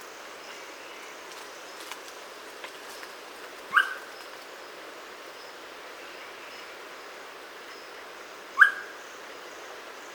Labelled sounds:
Short-tailed Antthrush (Chamaeza campanisona)
- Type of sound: call